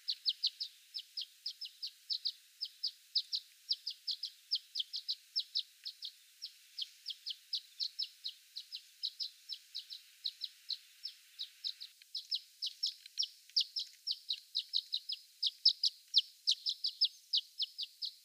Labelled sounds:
Violet-green Swallow (Tachycineta thalassina)
- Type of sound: flight dawn song